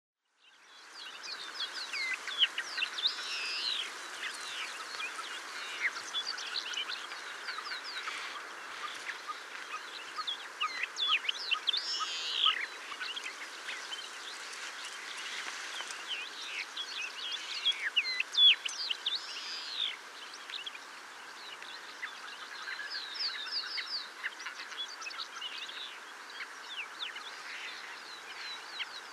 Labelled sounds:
Long-tailed Meadowlark (Leistes loyca)
- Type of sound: song
- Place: Northern Tierra del Fuego, XII Región, Chile
- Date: 2018-12-12 08:30